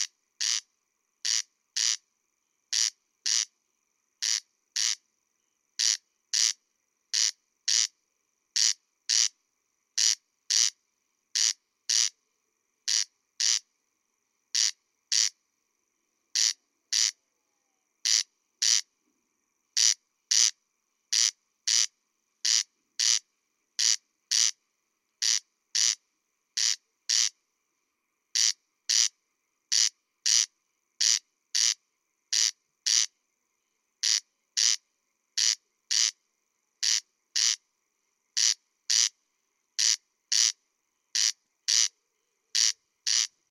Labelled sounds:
Corn Crake (Crex crex)
- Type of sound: song